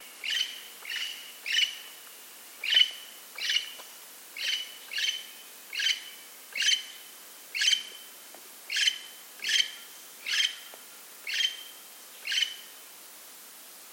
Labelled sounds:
Black-throated Magpie-Jay (Calocitta colliei)
- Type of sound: call
- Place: Cañón Cieneguilla, Alamos, Sonora, Mexico
- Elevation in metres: 550
- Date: 2015-12-20 07:30